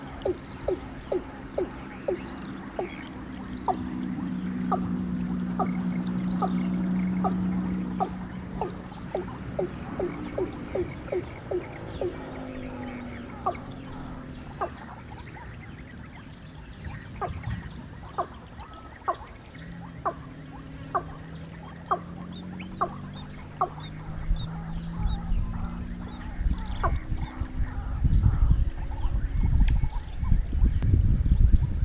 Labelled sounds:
Watercock (Gallicrex cinerea)
- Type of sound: song
- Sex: male
- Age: adult
- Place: Tuaran District (near Tuaran), Bahagian Pantai Barat, Sabah, Malaysia
- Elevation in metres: 10
- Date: 2020-05-28 17:30